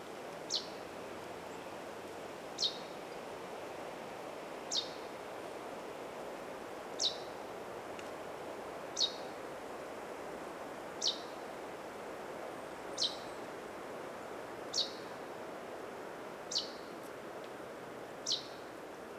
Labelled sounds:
Common Chaffinch (Fringilla coelebs)